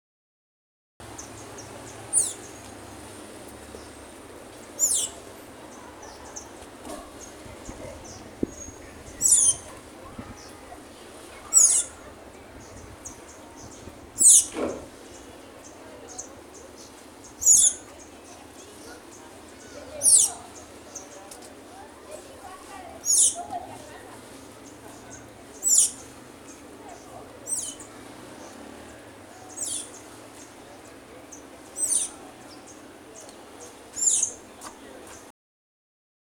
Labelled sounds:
Blue-grey Tanager (Thraupis episcopus)
- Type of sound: call
- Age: juvenile
- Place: Casco Urbano (Manizales, Caldas), Colombia
- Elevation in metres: 2120
- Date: 2023-10-23 11:57
- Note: Un individuo juvenil posado en la rama de un árbol a un lado de la entrada principal de la sede central de la Universidad de Caldas (Calle 65 # 26-10)